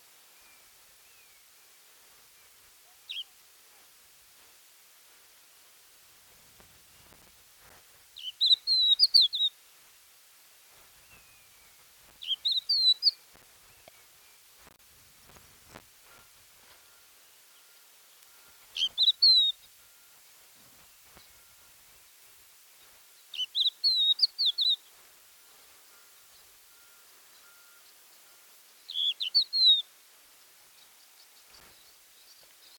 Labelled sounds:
Crested Lark (Galerida cristata)
- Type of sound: call